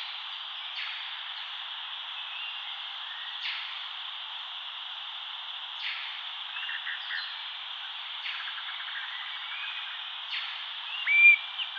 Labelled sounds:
Tanzanian Illadopsis (Illadopsis distans)